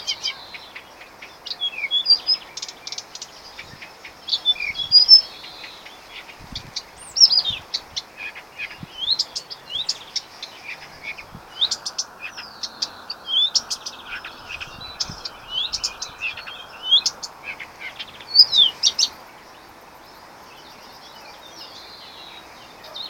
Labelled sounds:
Blyth's Reed Warbler (Acrocephalus dumetorum)
- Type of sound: song